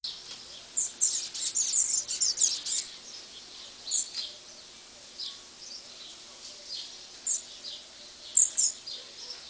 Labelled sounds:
Blue Dacnis (Dacnis cayana)
- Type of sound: song
- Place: Sitio Tomio, Salete, Santa Catarina State, Brazil
- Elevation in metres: 460
- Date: 2011-07-22 12:51